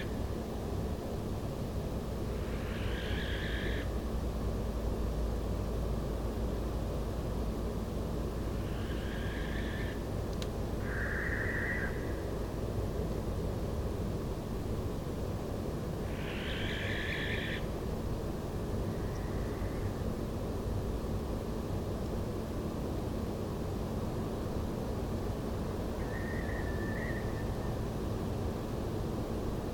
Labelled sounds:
Western Barn Owl (Tyto alba)